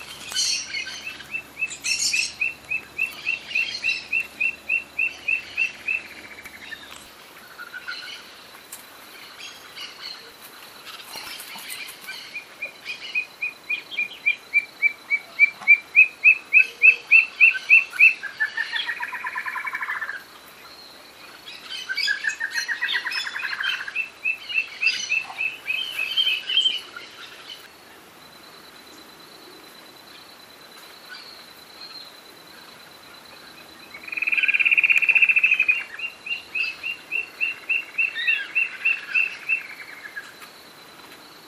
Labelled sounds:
Rusty-breasted Nunlet (Nonnula rubecula)
- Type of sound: song